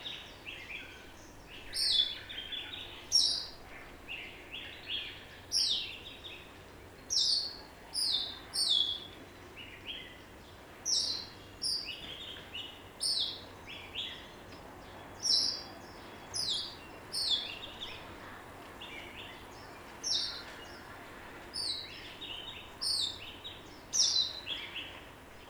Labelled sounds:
Chestnut-flanked White-eye (Zosterops erythropleurus)
- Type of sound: call